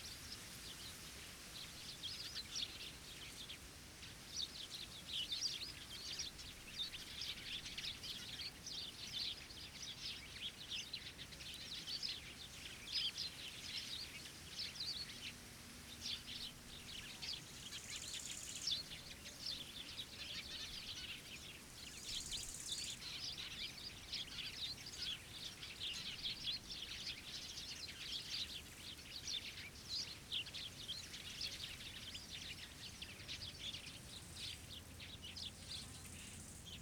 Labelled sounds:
Eurasian Tree Sparrow (Passer montanus)
- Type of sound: call